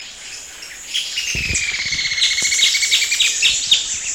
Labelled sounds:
Chestnut-rumped Woodcreeper (Xiphorhynchus pardalotus)
- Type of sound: song
- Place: Lower Rio Caura area, Bolivar, Venezuela
- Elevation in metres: 50
- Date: 1993-10-30
- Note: ID certainty 80%. (Archiv. tape 5 side A track 30 seq. D)